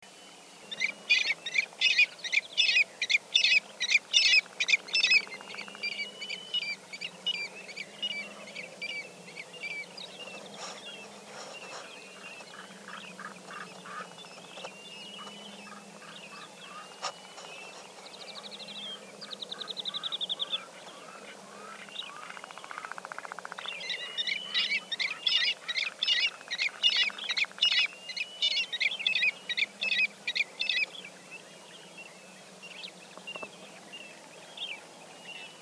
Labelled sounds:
Orange River Francolin (Scleroptila gutturalis)
- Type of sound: song
- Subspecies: levalliantoides
- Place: Benfontijn Gamereserve, Lejweleputswa, Free State, South Africa
- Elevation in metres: 1200
- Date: 2013-01-31 06:00